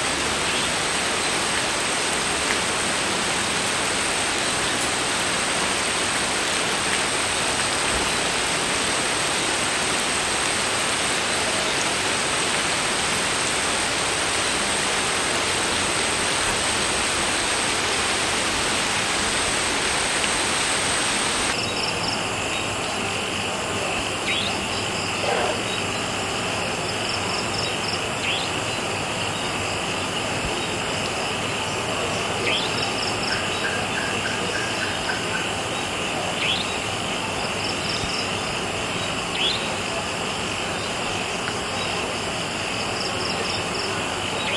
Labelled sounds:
Savanna Nightjar (Caprimulgus affinis)